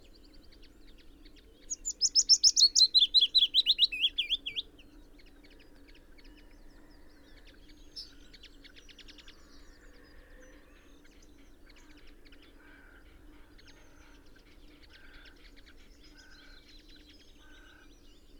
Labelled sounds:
Willow Warbler (Phylloscopus trochilus)
- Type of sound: song
- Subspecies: trochilus
- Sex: male
- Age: adult
- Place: Ryedale District (near Helperthorpe), North Yorkshire, England, United Kingdom
- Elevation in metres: 80
- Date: 2020-04-19 06:25